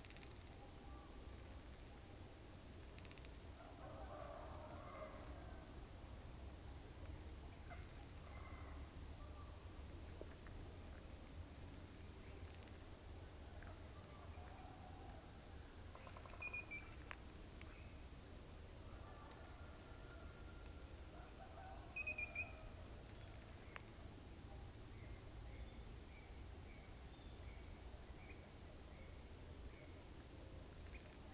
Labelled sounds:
'Maranhao-Piaui' Pygmy Tyrant (Myiornis sp)